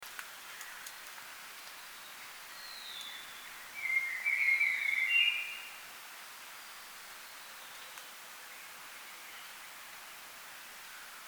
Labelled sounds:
Dapple-throat (Arcanator orostruthus)
- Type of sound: song
- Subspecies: sanjei
- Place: Uswun Unga Scarp Fores Nat Forest Reserve, above Uluti, Udzungwa Mts., Tanzania
- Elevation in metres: 1600
- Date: 2017-10-04 07:01